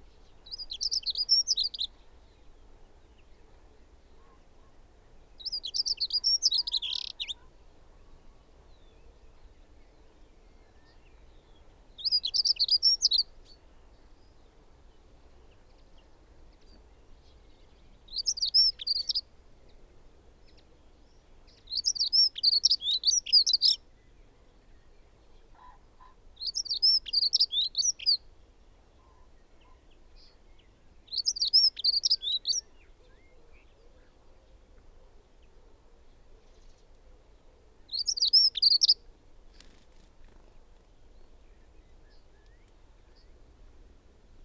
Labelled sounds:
Dunnock (Prunella modularis)
- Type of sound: song